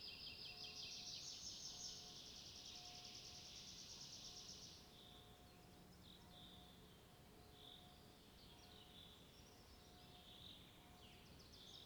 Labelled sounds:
Tree Pipit (Anthus trivialis)
- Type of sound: song